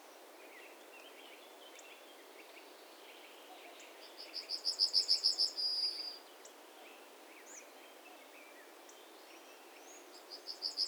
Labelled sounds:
Yellowhammer (Emberiza citrinella)
- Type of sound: song